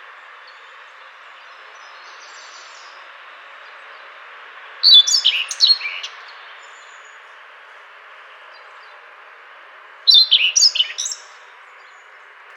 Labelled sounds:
Orange-billed Nightingale-Thrush (Catharus aurantiirostris)
- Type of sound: song